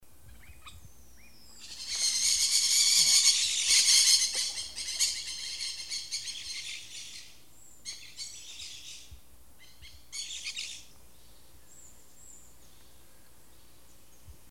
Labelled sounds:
Maroon-bellied Parakeet (Pyrrhura frontalis)
- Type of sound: call
- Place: Sao Francisco de Paula, Rio Grande do Sul, Brazil
- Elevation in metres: 925
- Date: 2006-11-07 19:00
- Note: Natural calls from flock passing by amid broken forest in gated community